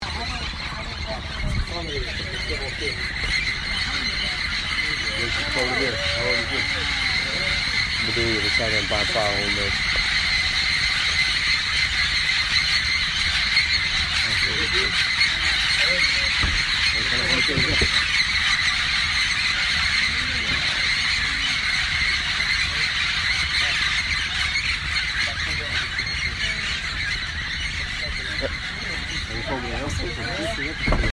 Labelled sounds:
Orange-winged Amazon (Amazona amazonica)
- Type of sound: call
- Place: Belém, State of Pará, Brazil
- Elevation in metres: 10
- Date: 2018-07-28 06:00
- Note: Roosting of 500 + individuals